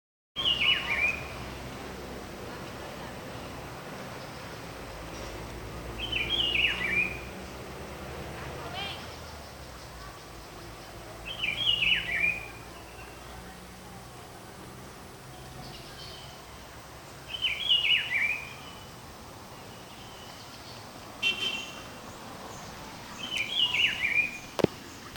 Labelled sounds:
Rufous-browed Peppershrike (Cyclarhis gujanensis)
- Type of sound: song
- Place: La Pava, Mahates, Bolívar, Colombia
- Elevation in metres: 20
- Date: 2017-10-05 10:30